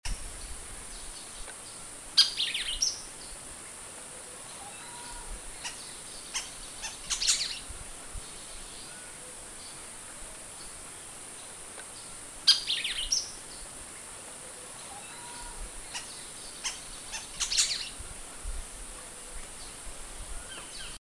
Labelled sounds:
Streaked Flycatcher (Myiodynastes maculatus)
- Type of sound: song
- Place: Bosque Ripario Rio Bodoquero - Vd San Jorge; Morelia, Caquetá, Colombia
- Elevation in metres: 240
- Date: 2021-11-21 10:00